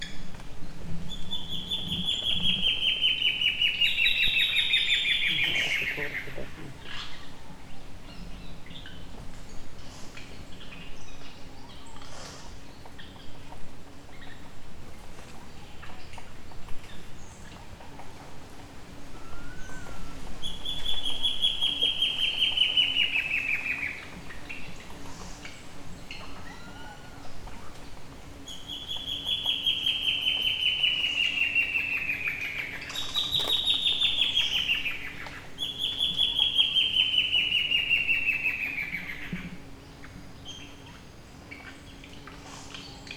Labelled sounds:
Ash-breasted Antbird (Myrmoborus lugubris)
- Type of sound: song
- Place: Anavilhanas Archipelago, Brazil
- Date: 2009-04-05
- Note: track T1928